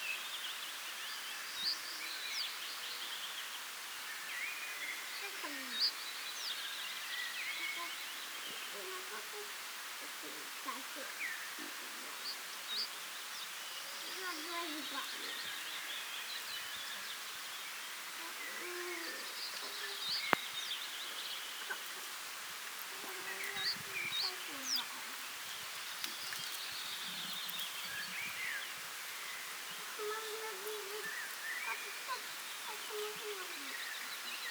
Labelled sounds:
Common Reed Bunting (Emberiza schoeniclus)
- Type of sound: song